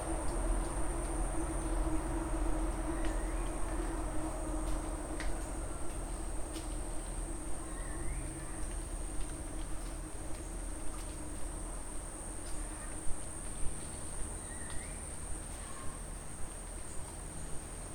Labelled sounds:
Clay-colored Thrush (Turdus grayi)
- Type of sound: call